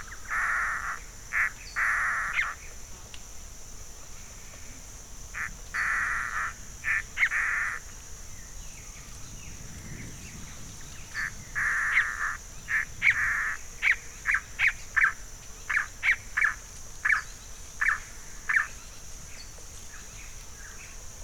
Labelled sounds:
Mato Grosso Antbird (Cercomacra melanaria)
- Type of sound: duet